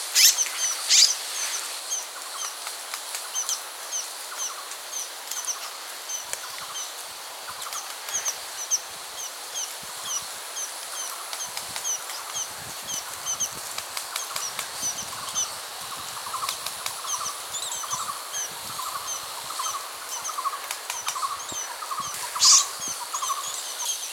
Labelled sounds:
Yellow-billed Nuthatch (Sitta solangiae)
- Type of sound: call
- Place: Phường 4 (near Thành phố Đà Lạt), Thành phố Đà Lạt, Lâm Đồng, Vietnam
- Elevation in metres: 1400
- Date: 2018-03-28 14:45
- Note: Two birds foraging in mixed pine-broadleaf forest along track near Suoi Tia